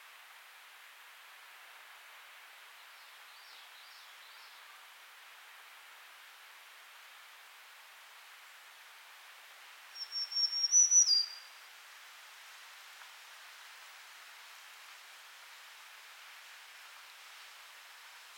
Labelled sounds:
Black-throated Green Warbler (Setophaga virens)
- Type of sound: song